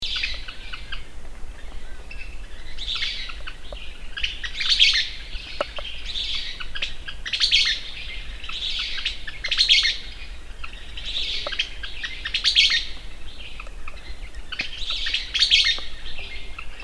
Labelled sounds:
Western Kingbird (Tyrannus verticalis)
- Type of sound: song
- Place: CPER camp, Pawnee Grasslands, Weld County, Colorado, United States
- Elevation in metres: 1700
- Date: 2013-06-06 04:15
- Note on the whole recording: Pre-dawn vocalizations. A bit of microphone noise (flexing rubber in the windguard) that diminishes during the cut. Habitat is riparian area within a lightly grazed or ungrazed experimental grassland